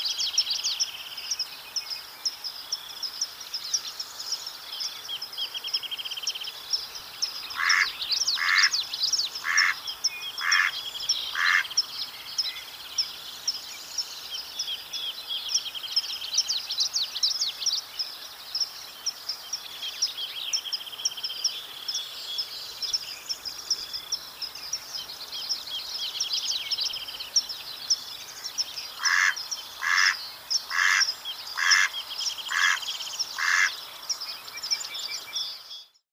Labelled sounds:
Mallard (Anas platyrhynchos)
- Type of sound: call